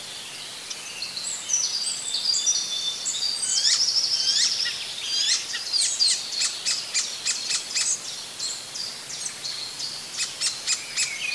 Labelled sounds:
Icterine Warbler (Hippolais icterina)